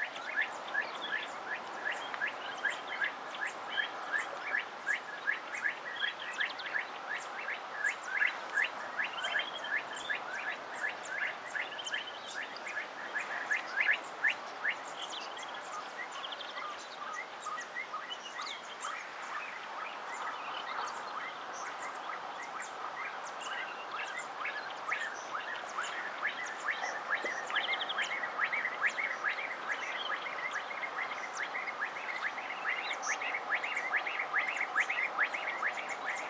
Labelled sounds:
Stone Partridge (Ptilopachus petrosus)
- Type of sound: song